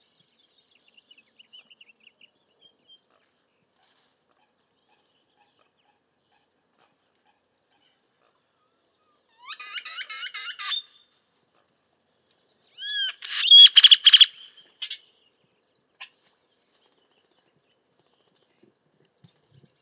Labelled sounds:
Great-tailed Grackle (Quiscalus mexicanus)